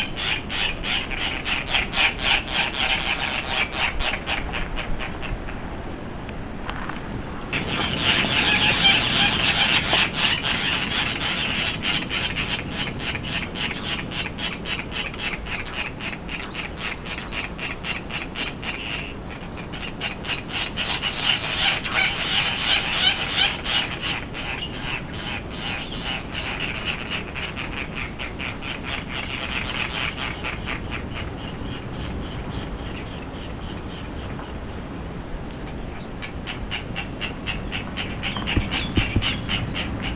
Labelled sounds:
White Tern (Gygis alba)
- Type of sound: call